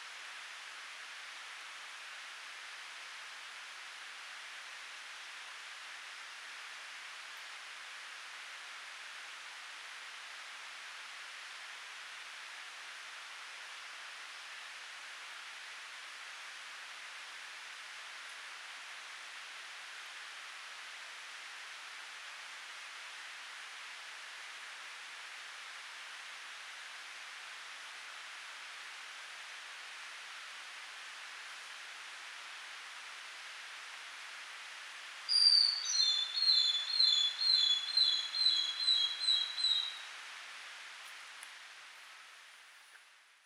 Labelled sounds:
Long-tailed Broadbill (Psarisomus dalhousiae)
- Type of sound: song